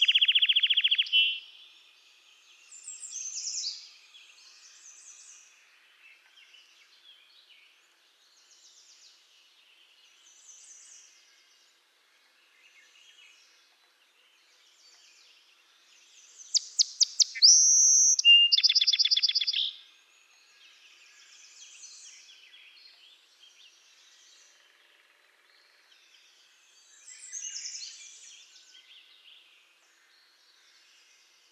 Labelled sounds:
Song Sparrow (Melospiza melodia)
- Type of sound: song